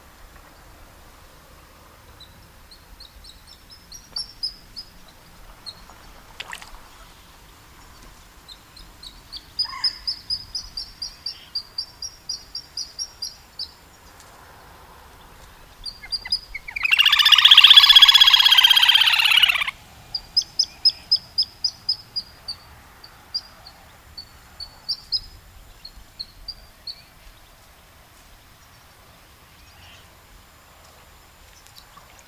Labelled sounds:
Little Grebe (Tachybaptus ruficollis)
- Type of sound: call